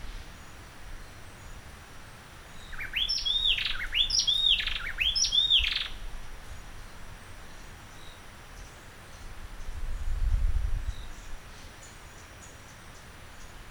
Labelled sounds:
Bay Wren (Cantorchilus nigricapillus)
- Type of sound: call, song
- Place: San Francisco Nature Reserve, Torti, Panama
- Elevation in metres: 320
- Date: 2017-05-14 07:42
- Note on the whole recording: The same pair of Bay Wrens as in XC371173 continued foraging in the brush along a dirt road. About 7 minutes after I finished that recording, they started singing again, so I started recording again. This time, they clearly sang as a duet at least twice (5:25, 6:00). I was only 3 m from them while they sang these duets---one being at about 10 o'clock to me while the other was at about 2 o'clock---so I could hear each bird sing individually. I deleted five sections of recording for a total of 6 min 10 sec when they were not singing